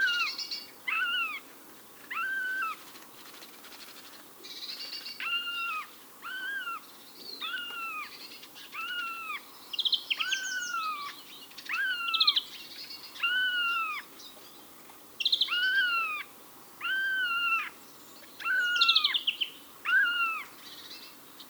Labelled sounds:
Eurasian Jay (Garrulus glandarius)
- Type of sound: song